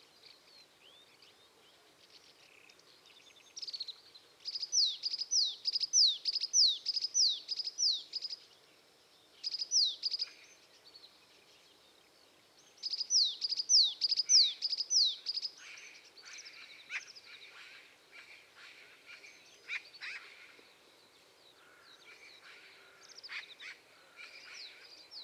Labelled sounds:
Azure Tit (Cyanistes cyanus)